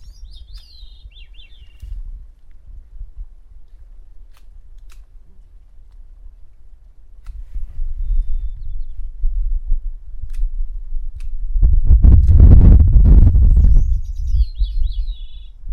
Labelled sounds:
Grey-cheeked Thrush (Catharus minimus)
- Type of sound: song